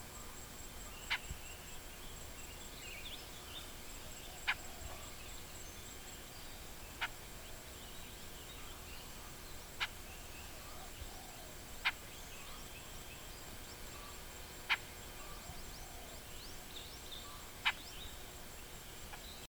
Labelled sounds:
Siberian Rubythroat (Calliope calliope)
- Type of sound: call